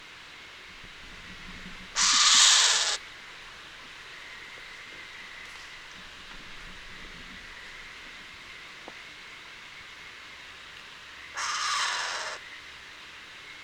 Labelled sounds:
Eastern Screech Owl (Megascops asio)
- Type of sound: call
- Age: juvenile
- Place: Nantahala (near Bryson City), Swain County, North Carolina, United States
- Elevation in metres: 550
- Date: 2020-05-30 21:10
- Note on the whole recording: The recording was not modified at all. Habitat: border of a secondary road of a forested neighborhood, bordering the Great Smoky Mountains National Park. It was perched on a lower branch, calling very frequently. It was approx 8 meters above the ground, but 3 meters from my sight. I think it can be a juvenile or an adult little owl. Sex unknown. Last night was clear and with a very shiny half-moon